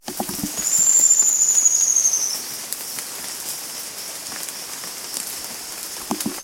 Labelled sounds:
Rufous-backed Stipplethroat (Epinecrophylla haematonota)
- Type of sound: song
- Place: Shiripuno Lodge & Shiripuno Research Center, Ecuador
- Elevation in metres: 280
- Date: 2018-09-20 11:30